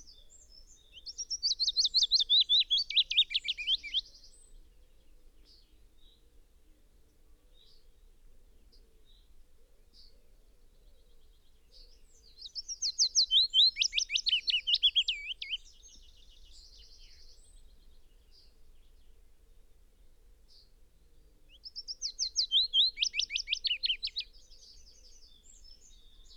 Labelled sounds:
Willow Warbler (Phylloscopus trochilus)
- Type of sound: song